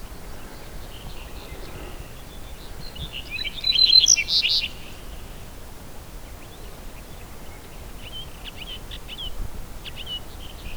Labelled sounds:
Cinereous Bunting (Emberiza cineracea)
- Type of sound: song
- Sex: male
- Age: adult
- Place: Türkoğlu, Kahramanmaraş, Turkey
- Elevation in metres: 500
- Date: 2023-05-09 15:00